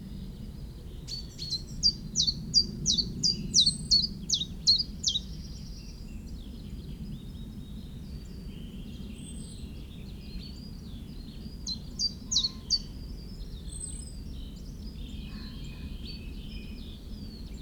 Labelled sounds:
Common Chiffchaff (Phylloscopus collybita)
- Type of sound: song